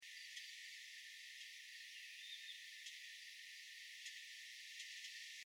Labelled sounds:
Blue Rock Thrush (Monticola solitarius)
- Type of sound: nocturnal flight call
- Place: Premià de Mar, Spain
- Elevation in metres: 0
- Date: 2020-09-03 02:30